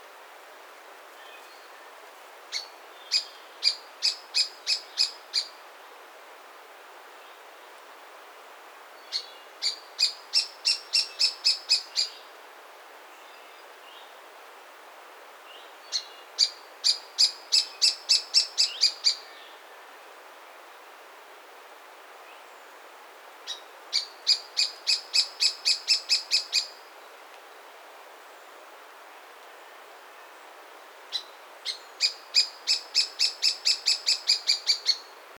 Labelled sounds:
Uniform Treehunter (Thripadectes ignobilis)
- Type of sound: song